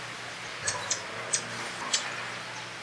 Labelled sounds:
Swallow-tailed Hummingbird (Eupetomena macroura)
- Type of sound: flight call
- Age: adult
- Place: Taquaral de Goiás, Taquaral de Goiás, Goiás, Brazil
- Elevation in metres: 750
- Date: 2022-03-03 7:42